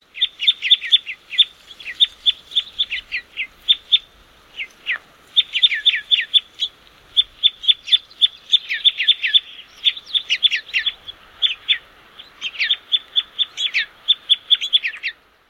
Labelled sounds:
Parrot Crossbill (Loxia pytyopsittacus)
- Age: juvenile
- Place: Pehtsalo, Laitila, Southwest Finland, Finland
- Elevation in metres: 30
- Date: 2009-06-25 17:00